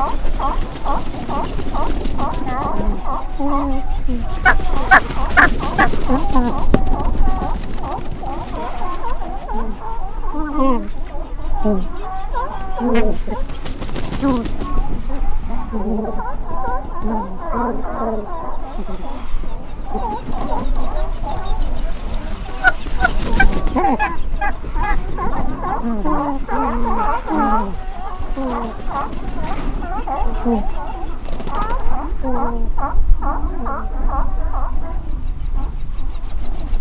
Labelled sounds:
Pelagic Cormorant (Urile pelagicus)
- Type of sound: call